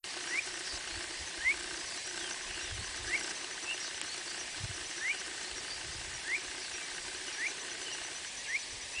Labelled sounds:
Black-and-white Monjita (Heteroxolmis dominicana)
- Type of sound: call
- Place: Cambará do Sul, Rio Grande do Sul, Brazil
- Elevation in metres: 950
- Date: 2011-11-29 13:54